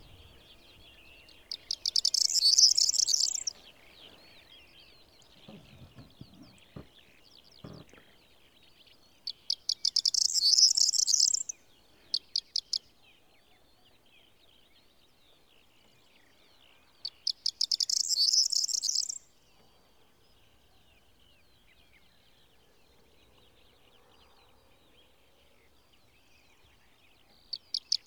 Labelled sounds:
Corn Bunting (Emberiza calandra)
- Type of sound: song
- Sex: male
- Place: Gmina Krynki (near Krynki), Sokółka County, Podlaskie Voivodeship, Poland
- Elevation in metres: 160
- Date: 2014-03-27 09:30